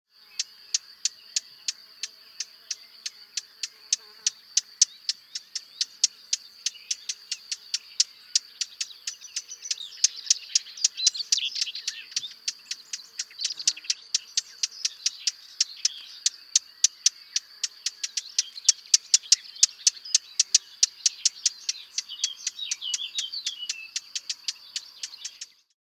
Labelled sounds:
Lesser Whitethroat (Curruca curruca)
- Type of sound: call
- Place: Villars-les-Dombes, Ain, Rhône-Alpes, France
- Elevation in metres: 280
- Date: 2011-05-21